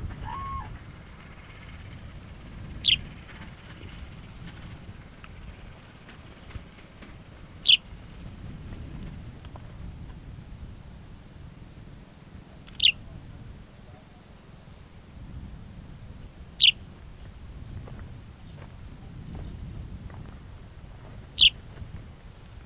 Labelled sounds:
Yellow-throated Sparrow (Gymnoris xanthocollis)
- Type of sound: call